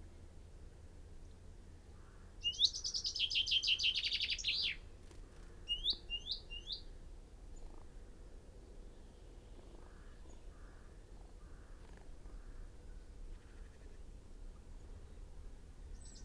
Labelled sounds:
Great Tit (Parus major)
- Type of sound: call